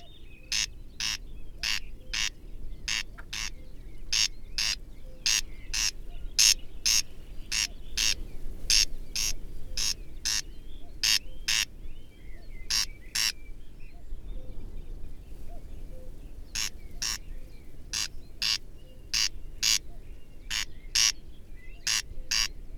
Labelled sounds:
Corn Crake (Crex crex)
- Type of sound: song